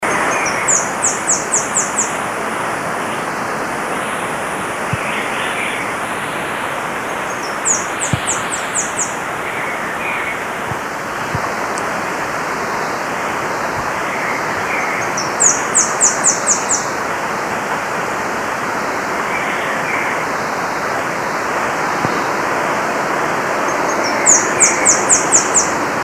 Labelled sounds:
Saffron-billed Sparrow (Arremon flavirostris)
- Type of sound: song
- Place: Usina Zillo Lorenzetti - Quatá, Sao Paulo State, Brazil
- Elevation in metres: 550
- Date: 2006-09-29 11:50